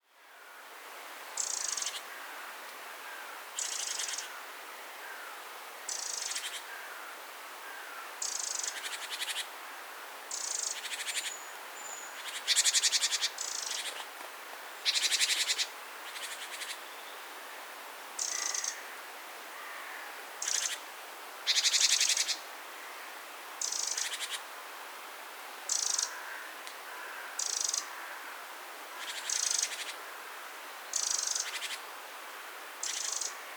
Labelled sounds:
Eurasian Wren (Troglodytes troglodytes)
- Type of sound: alarm call, call
- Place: Rankweil, Feldkirch District, Vorarlberg, Austria
- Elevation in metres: 440
- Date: 2021-11-14 15:00
- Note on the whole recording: woodland along river ZOOM H4n Pro, high pass filter 500-6db 300-24db